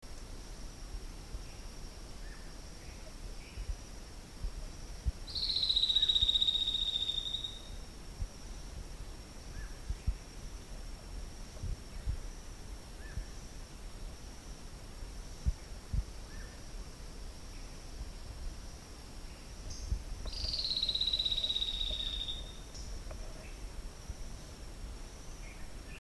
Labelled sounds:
Rufous-breasted Leaftosser (Sclerurus scansor)
- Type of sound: song
- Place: RPPN Prima Luna, Nova Trento, Santa Catarina, Brazil
- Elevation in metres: 500
- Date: 2010-01-19 14:05